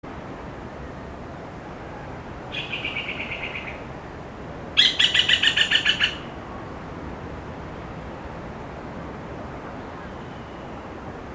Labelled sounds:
Hispaniolan Woodpecker (Melanerpes striatus)
- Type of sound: song
- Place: Puerto Plata, Dominican Republic
- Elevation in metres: 60
- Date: 2015-01-25 10:00